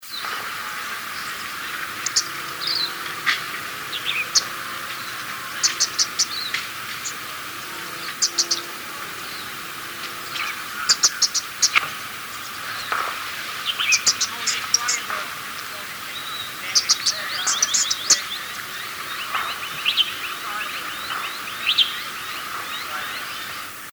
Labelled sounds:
Yellow Thornbill (Acanthiza nana)
- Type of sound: song
- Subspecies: nana
- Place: Hawkesbury, New South Wales, Australia
- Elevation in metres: 40
- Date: 2007-07-29